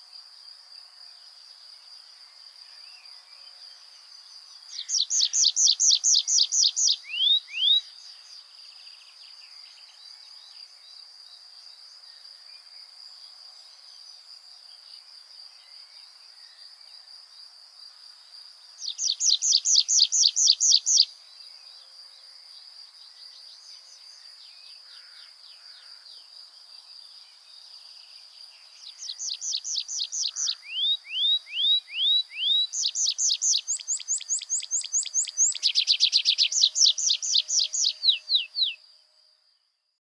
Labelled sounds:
Tree Pipit (Anthus trivialis)